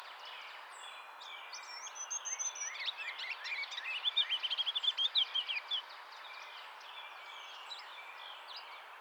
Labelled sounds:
Ruby-crowned Kinglet (Corthylio calendula)
- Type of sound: song
- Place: Oxford, Lafayette County, Mississippi, United States
- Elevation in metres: 170
- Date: 2015-03-27 07:30